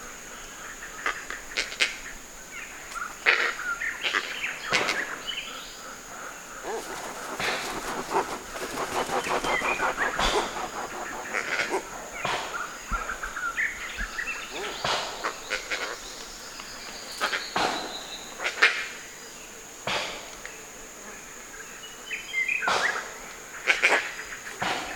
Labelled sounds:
White-thighed Hornbill (Bycanistes albotibialis)
- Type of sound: call
- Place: Budongo forest, Royal Mile, Bujenje (near Masindi), Masindi, Western Region, Uganda
- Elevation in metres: 1100
- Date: 2018-07-25 00:00